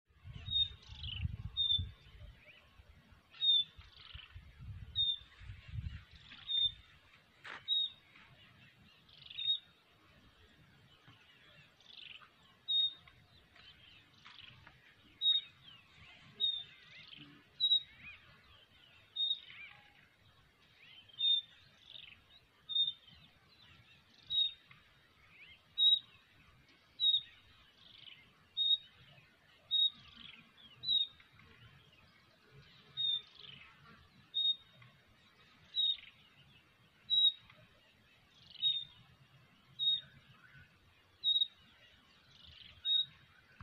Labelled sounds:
Common Nightingale (Luscinia megarhynchos)
- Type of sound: call
- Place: Mandegee farm, oloitoktok, Kenya
- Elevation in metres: 1500
- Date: 2020-12-06 11:12